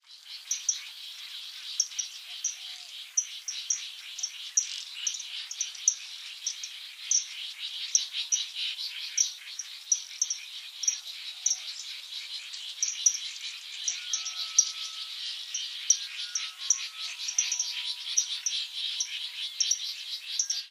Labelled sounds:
Yellow-streaked Warbler (Phylloscopus armandii)
- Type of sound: call
- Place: Bagan, Myanmar
- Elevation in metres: 190
- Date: 2012-12-06 09:30